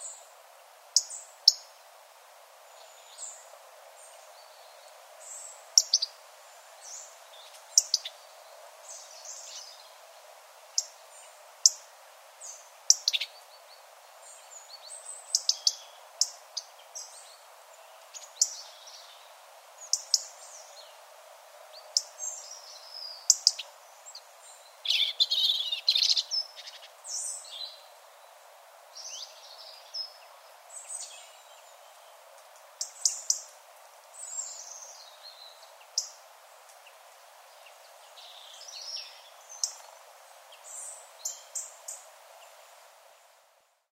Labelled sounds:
European Robin (Erithacus rubecula)
- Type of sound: call